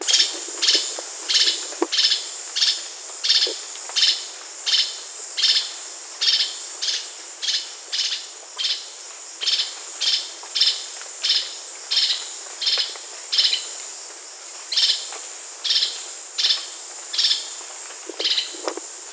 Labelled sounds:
Chestnut-backed Antbird (Poliocrania exsul)
- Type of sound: alarm call
- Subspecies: maculifer
- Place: Playa de Oro, Esmeraldas Province, Ecuador
- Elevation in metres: 160
- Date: 2001-04-10 00:00